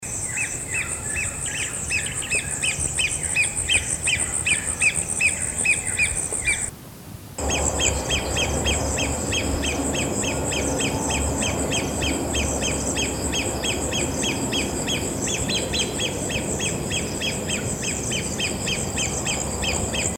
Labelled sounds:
African Pied Hornbill (Lophoceros fasciatus)
- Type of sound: song
- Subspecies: semifasciatus
- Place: Abuko Nature Reserve, Gambia
- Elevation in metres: 15